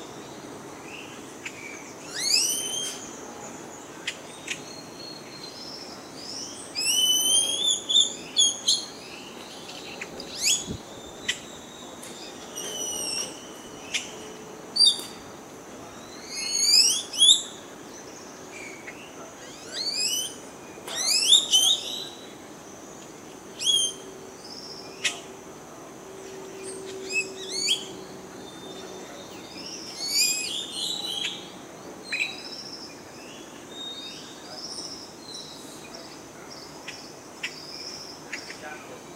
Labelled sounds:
Great-tailed Grackle (Quiscalus mexicanus)